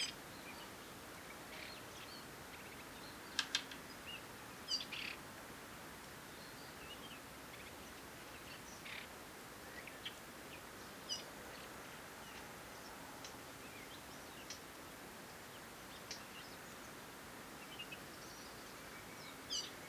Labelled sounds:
Eurasian Blackcap (Sylvia atricapilla)
- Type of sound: call